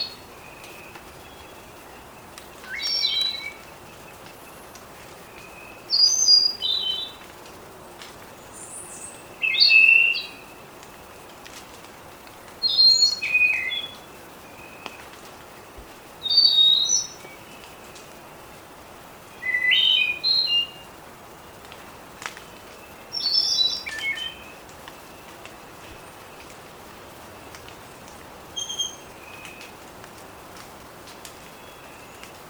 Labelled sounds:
Ruddy-capped Nightingale-Thrush (Catharus frantzii)
- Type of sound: song